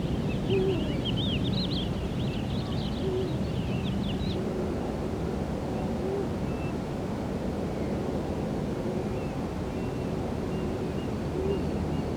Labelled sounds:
Eurasian Eagle-Owl (Bubo bubo)
- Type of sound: song
- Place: Tudela (near Ablitas), Navarra, Navarra, Spain
- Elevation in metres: 380
- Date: 2018-07-03 00:00